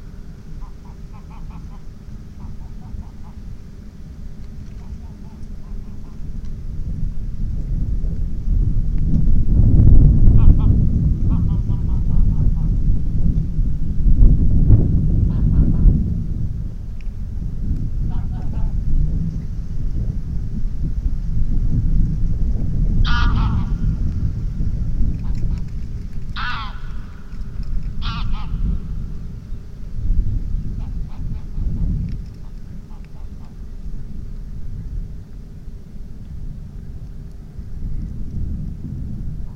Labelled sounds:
Greylag Goose (Anser anser)
- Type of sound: nocturnal flight call